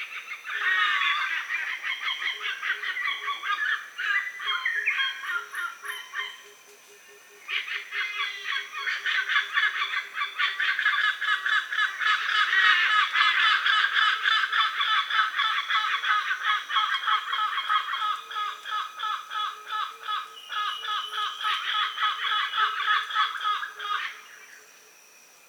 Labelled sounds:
Yellow-casqued Hornbill (Ceratogymna elata)